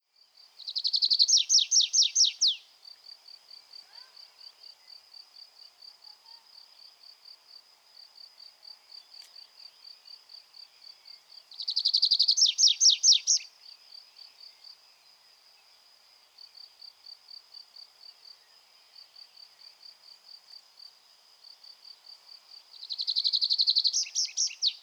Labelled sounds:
Tree Pipit (Anthus trivialis)
- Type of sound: song
- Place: Payrin-Augmontel, Tarn, Occitanie, France
- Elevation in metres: 320
- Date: 2020-05-21 12:20